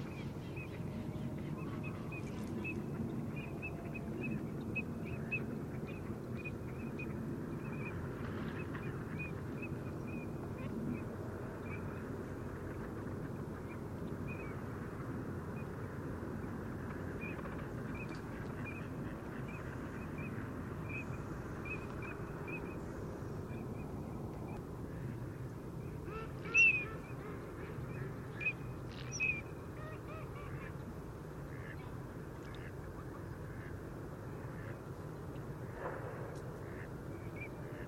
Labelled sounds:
Eurasian Teal (Anas crecca)
- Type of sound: call